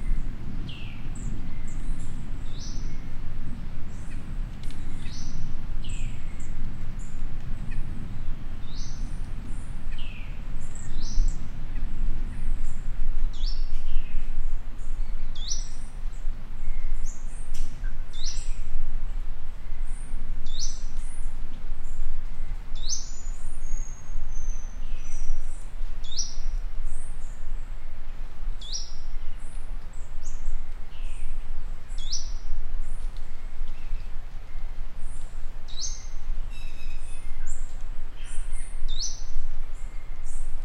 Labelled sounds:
Plain Xenops (Xenops minutus)
- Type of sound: call